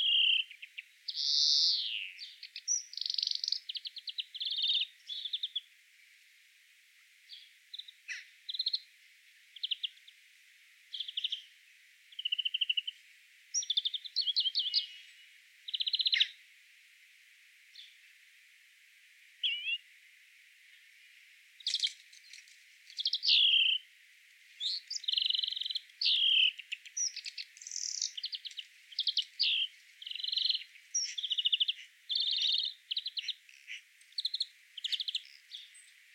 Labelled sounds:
European Greenfinch (Chloris chloris)
- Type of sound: song